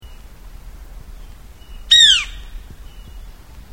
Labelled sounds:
Golden-olive Woodpecker (Colaptes rubiginosus)
- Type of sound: alarm call
- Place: San Lorenzo; on road Vallegrande - Masicurí, Santa Cruz, Bolivia
- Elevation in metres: 2300
- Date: 1996-09-06 9:08
- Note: A female. At 2300 m